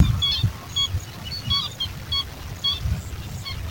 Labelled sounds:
Tricolored Munia (Lonchura malacca)
- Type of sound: alarm call
- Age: adult
- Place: Chennai, Kanchipuram, Tamil Nadu, India
- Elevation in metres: 10
- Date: 2021-07-21 09:00